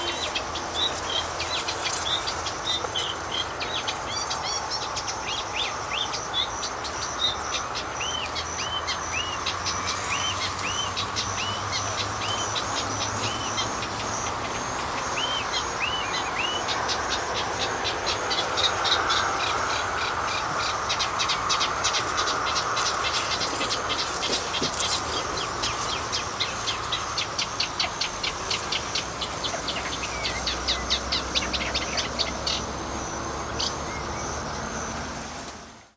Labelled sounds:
African Reed Warbler (Acrocephalus baeticatus)
- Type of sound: song